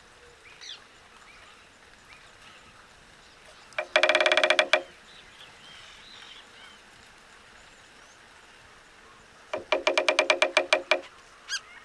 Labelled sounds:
White-fronted Woodpecker (Melanerpes cactorum)
- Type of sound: drumming
- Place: Pousada Piuval, Transpantaneira km 12, MT, Brazil
- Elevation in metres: 120
- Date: 2012-10-12 08:00
- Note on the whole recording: response to playback; drums from one of a pair perched near the top of a lone large dead tree in fairly open savannah. I was unable to determine the gender of the bird drumming since I couldn't see any discernible plumage differences between the members of the pair